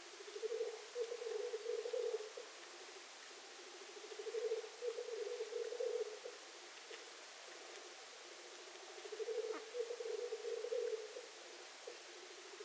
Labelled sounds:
Black Grouse (Lyrurus tetrix)